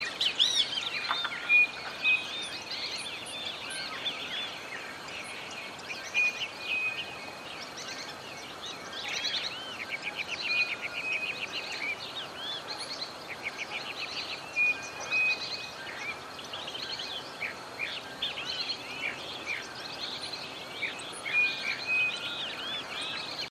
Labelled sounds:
Striped Cuckoo (Tapera naevia)
- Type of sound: song
- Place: Içara, Içara, Santa Catarina, Brazil
- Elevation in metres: 50
- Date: 2011-08-19 07:00